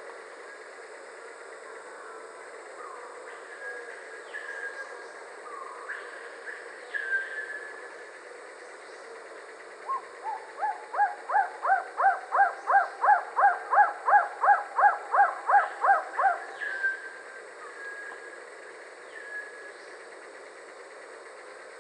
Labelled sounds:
Black-tailed Trogon (Trogon melanurus)
- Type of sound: song